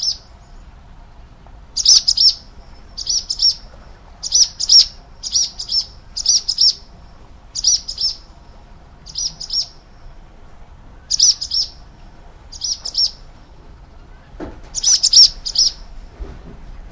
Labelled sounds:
Barn Swallow (Hirundo rustica)